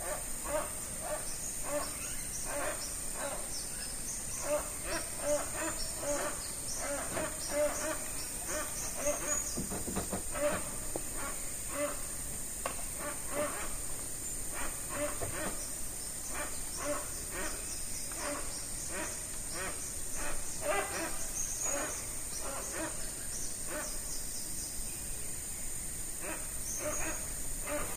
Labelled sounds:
Knobbed Hornbill (Rhyticeros cassidix)
- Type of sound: call